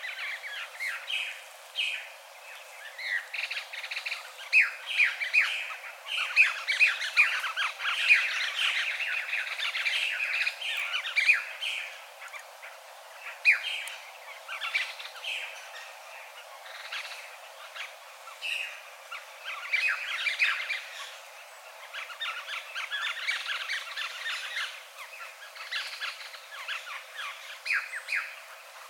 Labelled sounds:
Masked Laughingthrush (Pterorhinus perspicillatus)